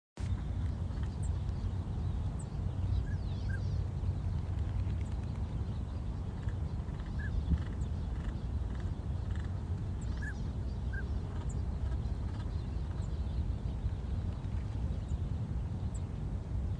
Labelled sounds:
Northern Pintail (Anas acuta)
- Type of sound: call
- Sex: male
- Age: adult
- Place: Bolsa Chica Ecological Reserve (near Huntington Beach), Orange County, California, United States
- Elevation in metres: 0
- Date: 2024-01-23 10:00
- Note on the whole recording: Flock of males and females. Males were vocalizing